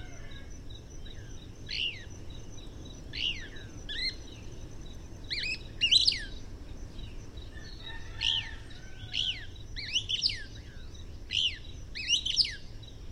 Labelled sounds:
Couch's Kingbird (Tyrannus couchii)
- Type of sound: song